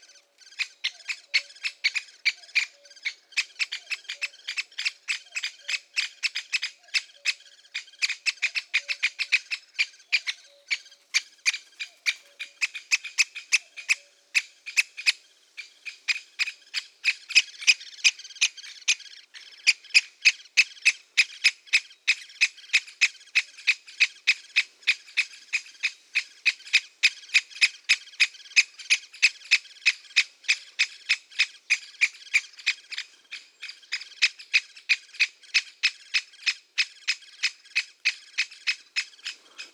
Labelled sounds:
Great Spotted Woodpecker (Dendrocopos major)